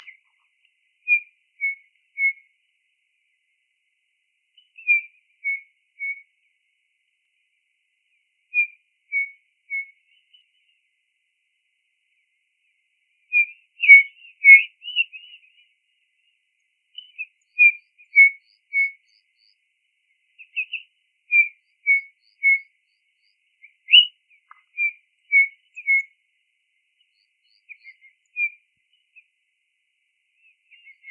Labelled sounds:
Chinspot Batis (Batis molitor)
- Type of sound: song
- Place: Klerksdorp, Southern DC, North West, South Africa
- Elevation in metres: 1400
- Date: 2018-11-21 07:00
- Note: Wind noise filtered